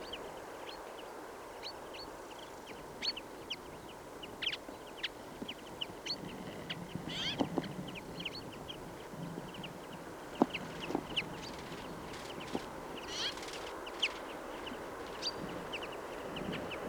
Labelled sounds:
Brambling (Fringilla montifringilla)
- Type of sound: flight call
- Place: Armorique Natural Regional Park (near Ouessant), Finistère, Bretagne, France
- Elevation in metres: 30
- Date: 2018-10-30 09:00